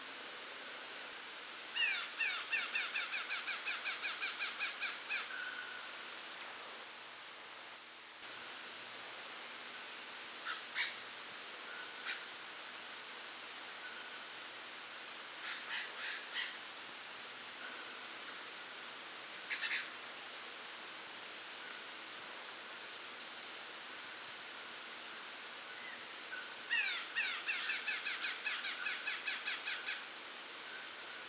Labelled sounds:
Grey-hooded Flycatcher (Mionectes rufiventris)
- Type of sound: call, song
- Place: Rio Preto, Itanhaém, São Paulo, Brazil
- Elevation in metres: 10
- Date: 1994-08-27 15:15